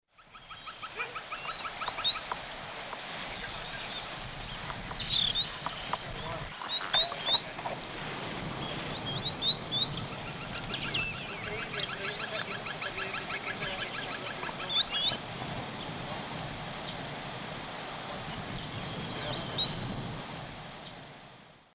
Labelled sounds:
Spotted Sandpiper (Actitis macularius)
- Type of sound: flight call
- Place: Loja: Lalamor, Ecuador
- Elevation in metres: 150